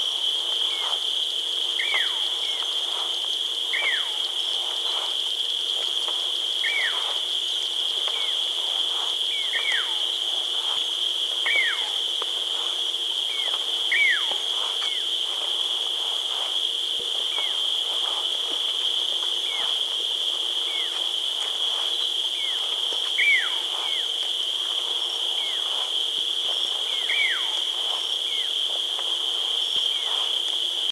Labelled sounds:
Anthony's Nightjar (Nyctidromus anthonyi)